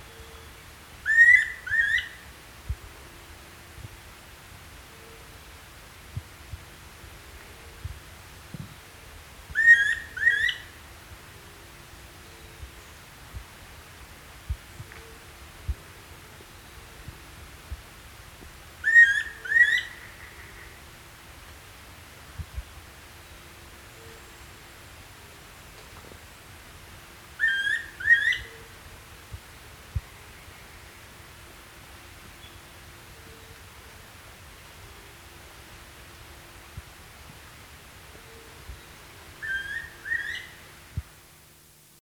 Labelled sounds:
Santa Marta Antpitta (Grallaria bangsi)
- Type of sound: song